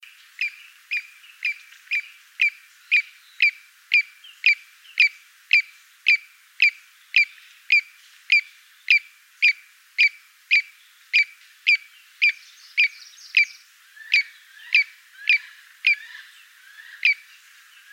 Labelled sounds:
Broad-billed Tody (Todus subulatus)
- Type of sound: song
- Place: Rabo de Gato, Independencia, Dominican Republic
- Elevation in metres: 400
- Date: 2016-03-16 08:30